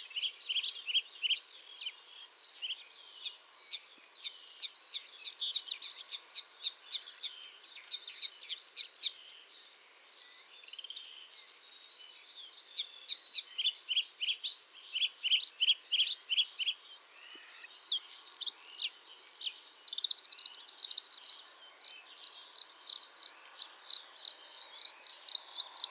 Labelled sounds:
Bluethroat (Luscinia svecica)
- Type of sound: song